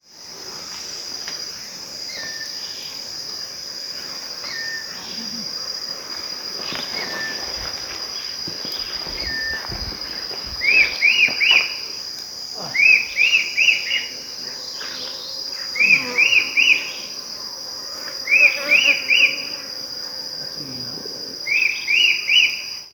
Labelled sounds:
Rufous-tailed Attila (Attila phoenicurus)
- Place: Reserva de Biosfera Yabotí, Argentina
- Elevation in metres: 440
- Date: 2020-12-12 09:00